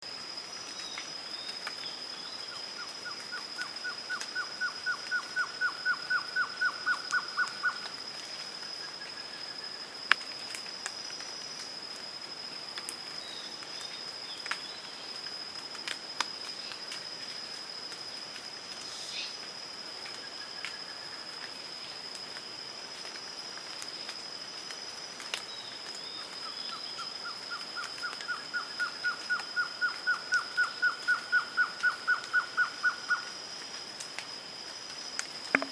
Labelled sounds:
Green-backed Trogon (Trogon viridis)
- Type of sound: song
- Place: Porto Estrela, Mato Grosso, Brazil
- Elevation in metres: 270
- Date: 2017-05-13 05:00